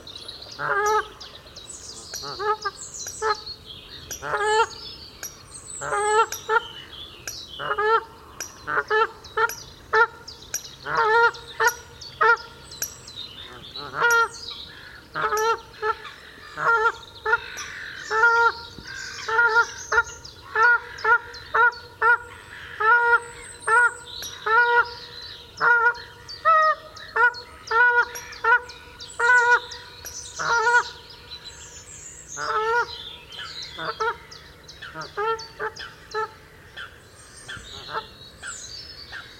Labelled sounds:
Eurasian Coot (Fulica atra)